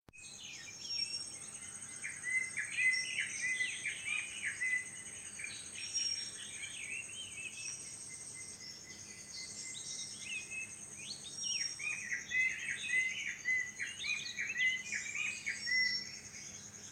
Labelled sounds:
White-bellied Drongo (Dicrurus caerulescens)
- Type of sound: song
- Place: Bardez (near Penha de França), North Goa, Goa, India
- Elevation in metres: 40
- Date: 2018-05-06 05:44
- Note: Bird not seen at the time of recording but seen later in the day with the same call